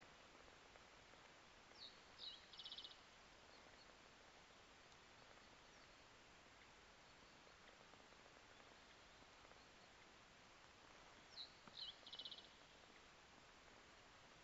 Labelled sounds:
Common Reed Bunting (Emberiza schoeniclus)
- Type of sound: song
- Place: Gornomariyskiy rayon, Mari El Republic, Russian Federation
- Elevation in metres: 80
- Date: 2013-04-27 07:00